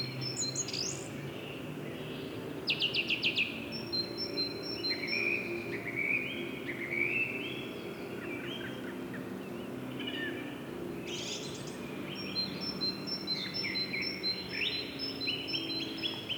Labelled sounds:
Song Thrush (Turdus philomelos)
- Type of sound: song